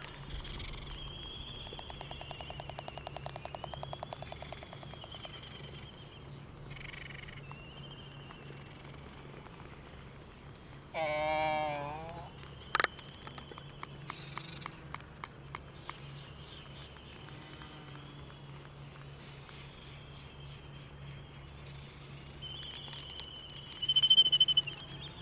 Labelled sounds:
Laysan Albatross (Phoebastria immutabilis)